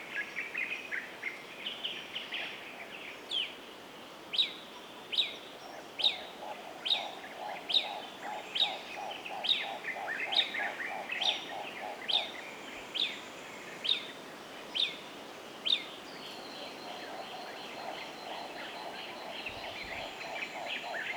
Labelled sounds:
Least Honeyguide (Indicator exilis)
- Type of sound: song